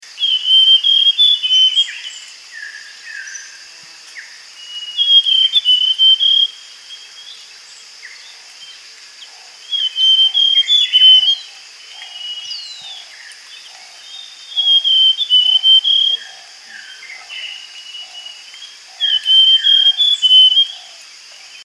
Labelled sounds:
Grey-throated Tit-Flycatcher (Myioparus griseigularis)
- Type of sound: song
- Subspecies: parelii
- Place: Kakum NP (walkway), Ghana
- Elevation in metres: 220
- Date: 2016-04-06